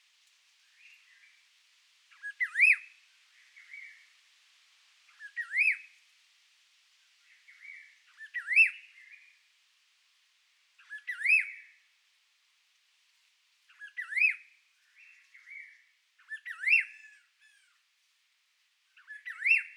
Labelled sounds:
Silver-eared Laughingthrush (Trochalopteron melanostigma)
- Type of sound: call